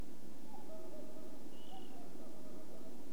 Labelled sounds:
Water Rail (Rallus aquaticus)
- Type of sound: nocturnal flight call
- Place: Beaumont-lès-Valence, Drôme, Auvergne-Rhône-Alpes, France
- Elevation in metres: 150
- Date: 2020-03-23 02:16